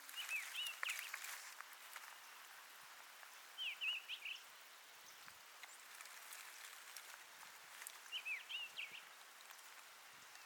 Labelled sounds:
Eastern Bluebird (Sialia sialis)
- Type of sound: song
- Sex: male
- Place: Pinares de San Rafael del Norte, Jinotega, Nicaragua
- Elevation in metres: 1400
- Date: 2017-03-07 13:00